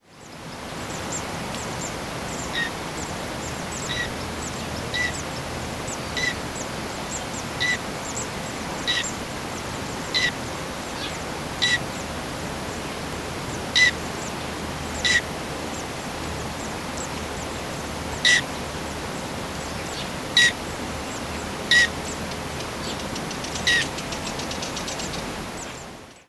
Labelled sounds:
Whiskered Tern (Chlidonias hybrida)
- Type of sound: flight call
- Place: Marjal dels Moros (Sagunt), Valencia, Comunidad Valenciana, Spain
- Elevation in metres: 0
- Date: 2020-06-11 07:23